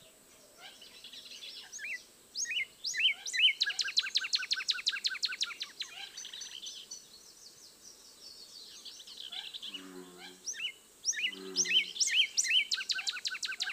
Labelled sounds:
Northern Cardinal (Cardinalis cardinalis)
- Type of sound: song